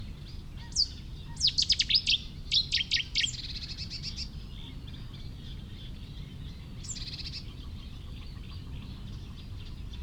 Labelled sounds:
Cetti's Warbler (Cettia cetti)
- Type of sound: song
- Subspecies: cetti
- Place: Mendip District, (near Westhay), Somerset, England, United Kingdom
- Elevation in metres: 10
- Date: 2019-04-28 07:15
- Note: Cetti's warbler ... not filtered ... pre-amped mics in a SASS ... background noise taken from extended recording